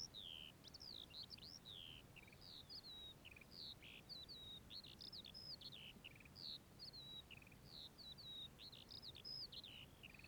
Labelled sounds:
Eurasian Skylark (Alauda arvensis)
- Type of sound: song